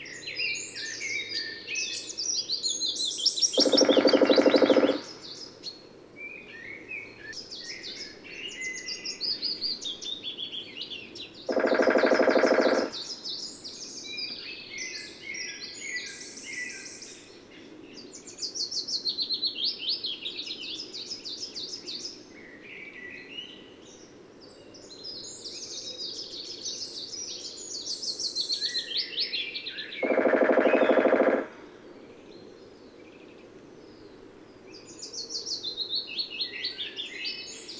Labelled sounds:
Eurasian Three-toed Woodpecker (Picoides tridactylus)
- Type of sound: drumming